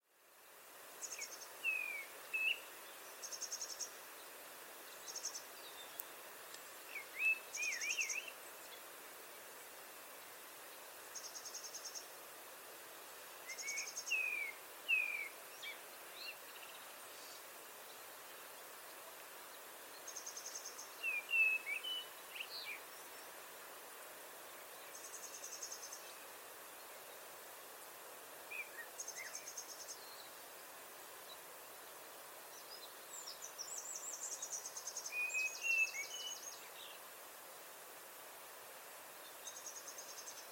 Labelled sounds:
Mistle Thrush (Turdus viscivorus)
- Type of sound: song
- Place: Pinhal da Gelfa (near Vila Praia de Âncora), Caminha, Viana do Castelo, Portugal
- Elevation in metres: 10
- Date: 2022-02-28 18:16